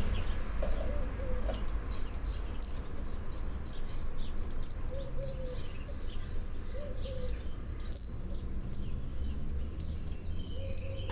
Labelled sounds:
Dunnock (Prunella modularis)
- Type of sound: call